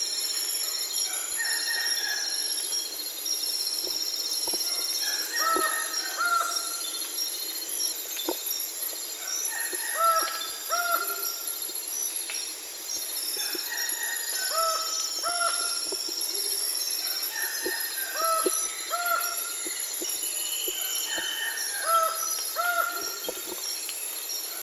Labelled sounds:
Lined Forest Falcon (Micrastur gilvicollis)
- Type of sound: call